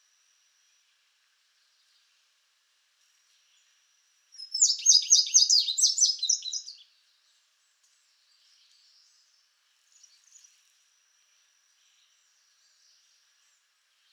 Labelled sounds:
Indigo Bunting (Passerina cyanea)
- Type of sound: song